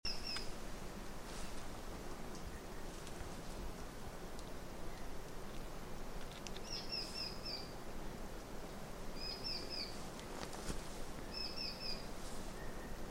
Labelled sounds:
Paramillo Tapaculo (Scytalopus canus)
- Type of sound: song
- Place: RNA El Colibrí del Sol, Páramo de Frontino, Antioquia, Colombia
- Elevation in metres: 3500
- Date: 2016-04-16 09:30